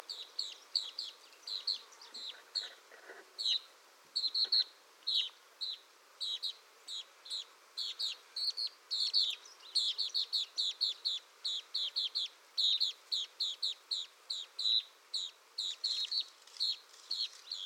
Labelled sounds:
Canyon Wren (Catherpes mexicanus)
- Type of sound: alarm call
- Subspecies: conspersus
- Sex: male
- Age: adult
- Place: Nogales, Santa Cruz County, Arizona, United States
- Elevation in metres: 1100
- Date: 2020-05-25 11:49